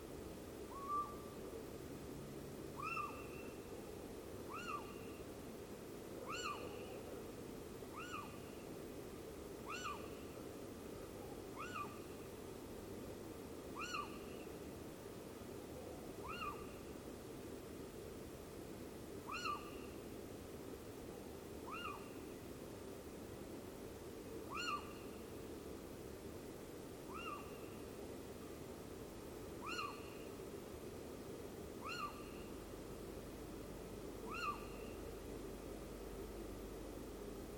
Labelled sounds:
Little Owl (Athene noctua)
- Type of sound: nocturnal flight call
- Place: Plaça Vila VNG - Catalunya, Spain
- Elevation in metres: 20
- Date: 2020-11-13 00:18